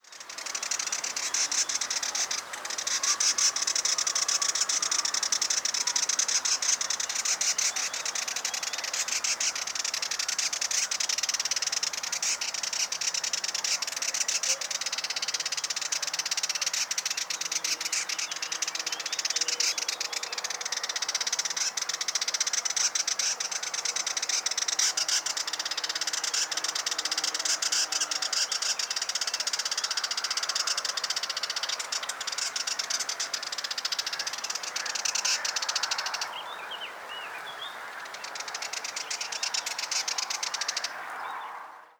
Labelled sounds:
Sardinian Warbler (Curruca melanocephala)
- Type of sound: alarm call
- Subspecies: melanocephala
- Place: Cagnac-les-Mines, Tarn, Occitanie, France
- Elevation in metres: 320
- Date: 2017-04-01 13:40
- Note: Responding to playback of call. High-pass filter (1000Hz, 6dB)